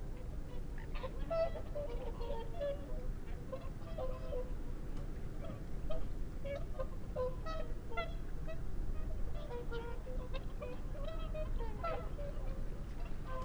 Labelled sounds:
Whooper Swan (Cygnus cygnus)